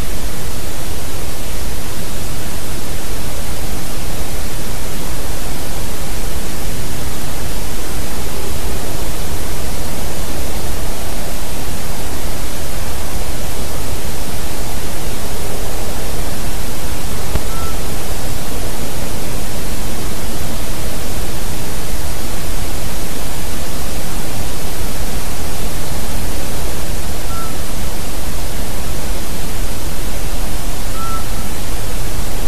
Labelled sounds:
Eurasian Pygmy Owl (Glaucidium passerinum)